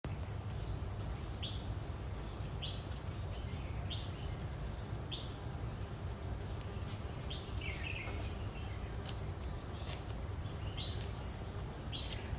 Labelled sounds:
Alström's Warbler (Phylloscopus soror)
- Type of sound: call
- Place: Hong Kong, China
- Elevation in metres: 200
- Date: 2020-12-18 10:00